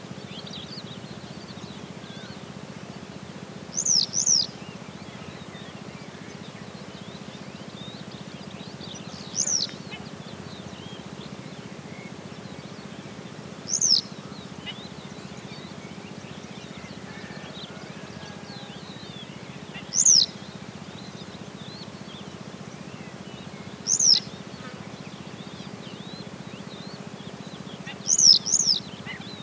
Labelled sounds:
Western Yellow Wagtail (Motacilla flava)